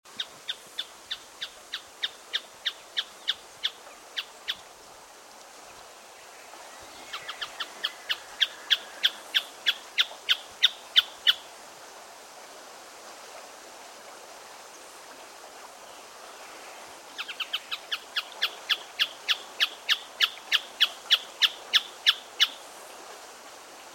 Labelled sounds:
Diamantina Tapaculo (Scytalopus diamantinensis)
- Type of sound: song
- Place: Ibicoara, Chapada Diamantina, Bahia, Brazil
- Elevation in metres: 550
- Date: 2014-01-19 10:00